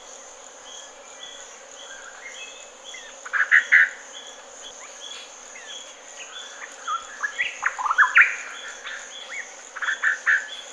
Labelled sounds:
Eastern Nicator (Nicator gularis)
- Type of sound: song